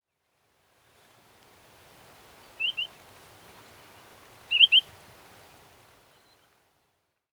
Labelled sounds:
Terek Sandpiper (Xenus cinereus)
- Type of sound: flight call
- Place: Jiuduansha Wetland National Nature Reserve, Shanghai, China
- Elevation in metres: 0
- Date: 2023-09-07 16:38